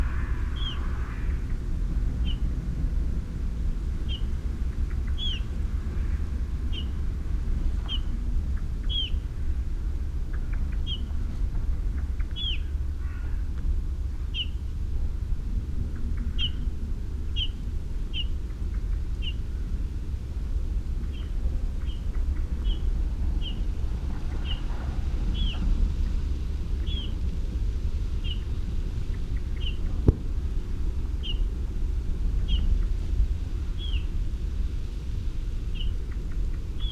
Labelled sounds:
Eurasian Bullfinch (Pyrrhula pyrrhula)
- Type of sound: call
- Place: Ryedale District (near Helperthorpe), North Yorkshire, England, United Kingdom
- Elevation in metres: 80
- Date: 2009-01-24